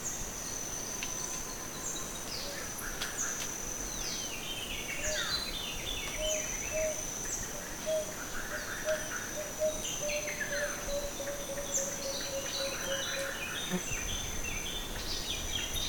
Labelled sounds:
Blue-spotted Wood Dove (Turtur afer)
- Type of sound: call
- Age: adult
- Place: Djomo, Bayanga, Sangha-Mbare, Central African Republic
- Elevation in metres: 380
- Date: 2021-02-13 09:30